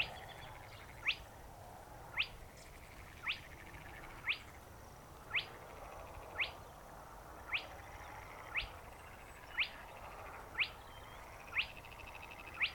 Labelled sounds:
Spotted Crake (Porzana porzana)
- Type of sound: song